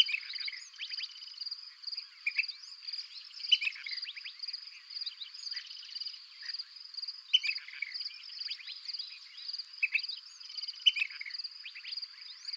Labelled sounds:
Ash-throated Flycatcher (Myiarchus cinerascens)
- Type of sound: dawn song